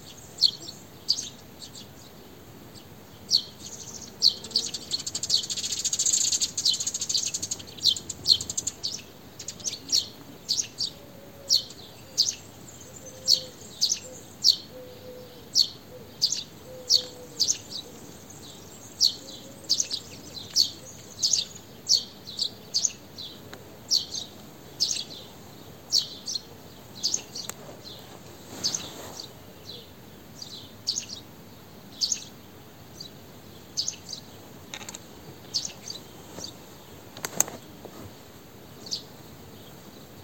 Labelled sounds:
House Sparrow (Passer domesticus)
- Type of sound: call